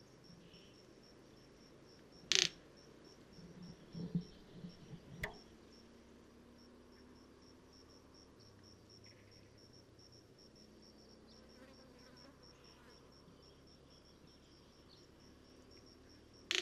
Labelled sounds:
Greater Roadrunner (Geococcyx californianus)
- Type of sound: bill rattle